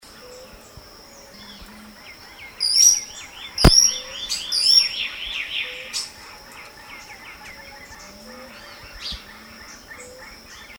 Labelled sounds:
Ochre-lored Flatbill (Tolmomyias flaviventris)
- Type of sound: call
- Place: Puerto Lopez, Meta, Colombia
- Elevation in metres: 170
- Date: 2013-03-06 11:30